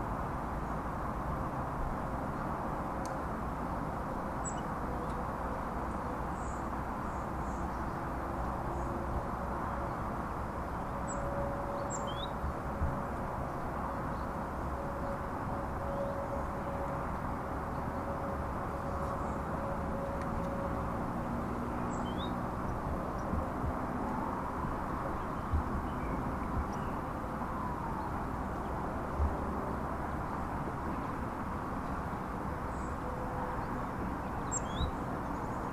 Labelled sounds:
Great Tit (Parus major)
- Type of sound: call
- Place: parque del alamillo, sevilla, andalucía, Spain
- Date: 2014-11-10